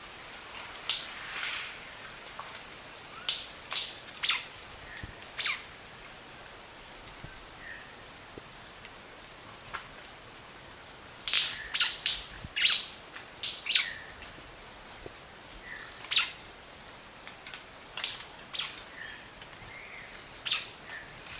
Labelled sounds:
White-bearded Manakin (Manacus manacus)